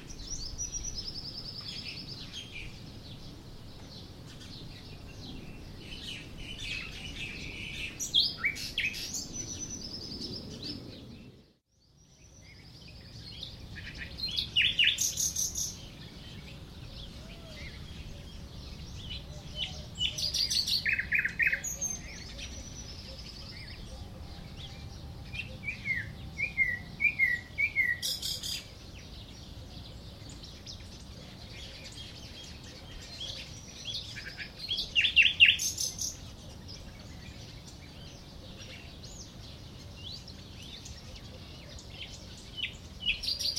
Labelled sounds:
Common Nightingale (Luscinia megarhynchos)
- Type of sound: song